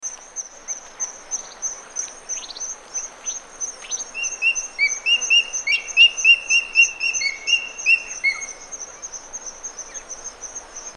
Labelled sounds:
Pale-billed Hornbill (Lophoceros pallidirostris)
- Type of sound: song
- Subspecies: neumanni
- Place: Dzalamyama, rocky ridge s of Forst Lodge, Central Region, Malawi
- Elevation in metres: 1400
- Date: 2015-11-26 17:37
- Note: Same bird as XC298546